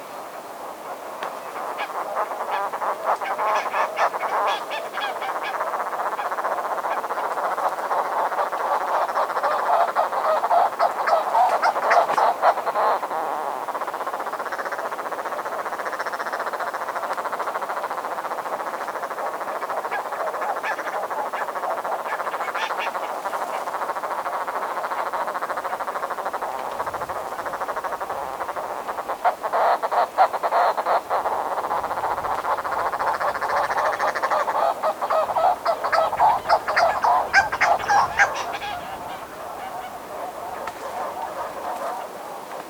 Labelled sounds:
Broad-billed Prion (Pachyptila vittata)
- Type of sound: song